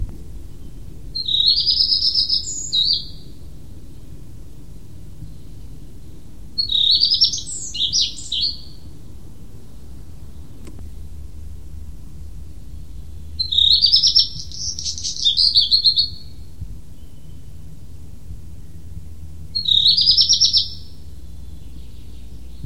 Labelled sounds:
Common Redstart (Phoenicurus phoenicurus)
- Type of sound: song
- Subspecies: phoenicurus
- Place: Les Ventes Bourbon, Fontainebleau, Seine-et-Marne, Île-de-France, France
- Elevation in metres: 130
- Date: 1985-06-11 07:00
- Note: The bird was in a forest environment (parcelle 79, no rocks nearby) and was identified as a Common Redstart but in hindsight the hypothesis of a hybrid could be considered : this bird sings like a Black Redstart ! Note that a few Black Redstarts breed in Fontainebleau Forest in the sandstone blocks areas, and this is a common bird in all the villages nearby. Recorded with Uher tape recorder. Publication : CHARRON, F., COMOLET-TIRMAN, J., DEROUSSEN, F., PINEAU, O. & ROCHE, J-C (1987).- Les imitations dans les chants d'oiseaux (cassette audio). L'Oiseau Musicien, St Martin de Castillon, Vaucluse